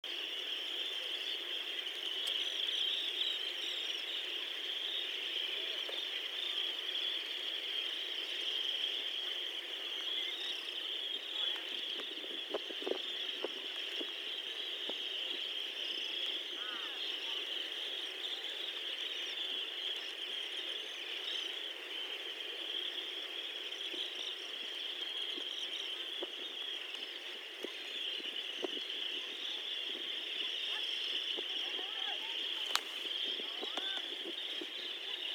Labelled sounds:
Lesser Sand Plover (Charadrius mongolus)
- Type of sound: call, song
- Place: Pak Thale, Phetchaburi, Thailand
- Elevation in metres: 0
- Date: 2019-01-05 05:30